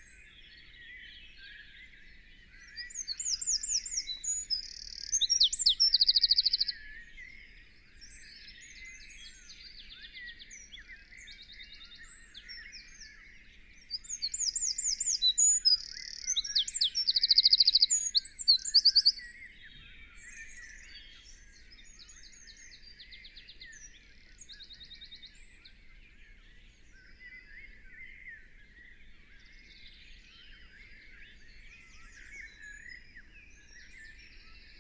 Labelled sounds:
Eurasian Wren (Troglodytes troglodytes)
- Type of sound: song